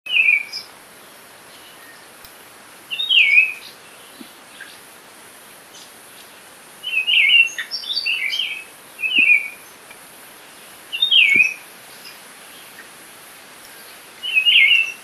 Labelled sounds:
Buff-throated Saltator (Saltator maximus)
- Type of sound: song
- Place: Santa Rita do Novo Destino, Goiás, Chácara Jayrson, Brazil
- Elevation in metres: 500
- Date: 2017-09-08 09:12